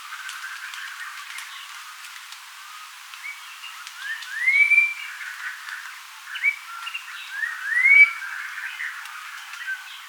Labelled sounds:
Tanzanian Illadopsis (Illadopsis distans)
- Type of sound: song